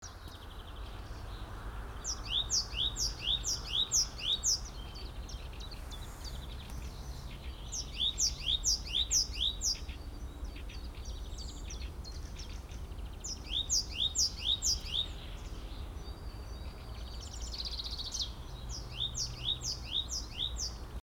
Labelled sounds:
Great Tit (Parus major)
- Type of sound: aberrant, song
- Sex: male
- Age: adult
- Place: Dubna, Gorod Dubna, Moscow Oblast, Russian Federation
- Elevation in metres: 120
- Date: 2023-04-18 11:11
- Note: A curious variation of regular song of a great tit; the sound is rougher than usual and the sonogram reveals a lot of overtones